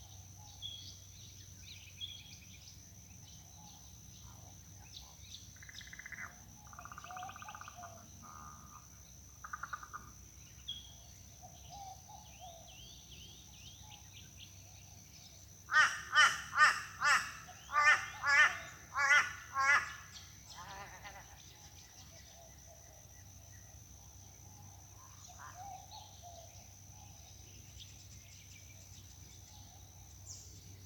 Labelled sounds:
Torresian Crow (Corvus orru)